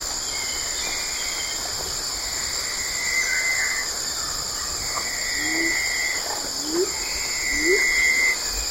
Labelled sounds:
Moluccan Monarch (Symposiachrus bimaculatus)
- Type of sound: song
- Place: Buli Road, East Halmahera, North Maluku, Indonesia
- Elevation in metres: 550
- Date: 2014-09-20 09:00